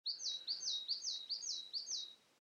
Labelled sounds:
Coal Tit (Periparus ater)
- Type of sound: song
- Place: Chiusi della Verna, Provincia di Arezzo, Toscana, Italy
- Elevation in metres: 1100
- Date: 2017-03-28 10:00